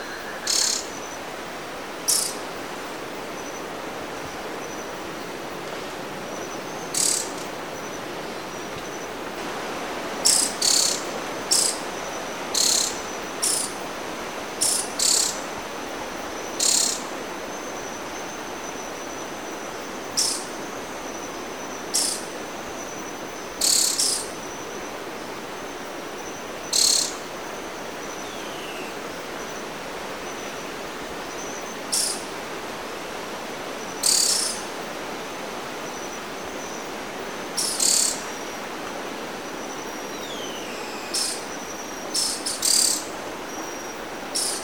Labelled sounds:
Spotted Antbird (Hylophylax naevioides)
- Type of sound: alarm call